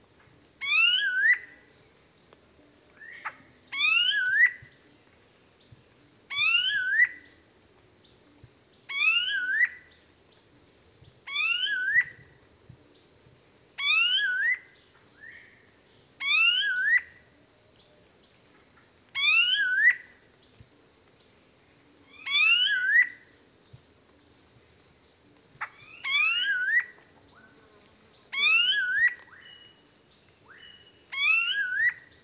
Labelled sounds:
Clay-colored Thrush (Turdus grayi)
- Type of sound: call
- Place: Sendero de Xocen, Mexico
- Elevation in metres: 30
- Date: 2016-08-12 16:00